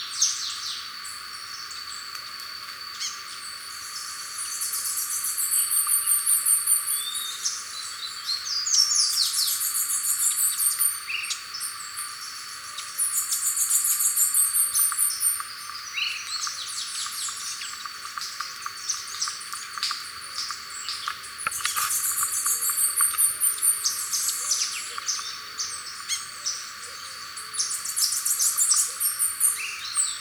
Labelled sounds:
Grey-headed Tanager (Eucometis penicillata)
- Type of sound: song